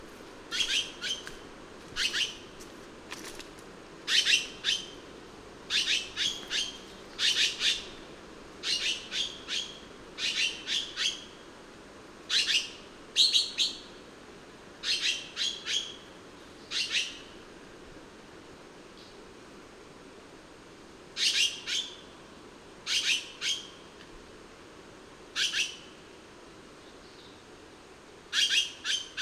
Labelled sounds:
Taiwan Blue Magpie (Urocissa caerulea)
- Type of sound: call
- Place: Meishan, Taiwan
- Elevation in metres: 850
- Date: 2021-03-18 16:30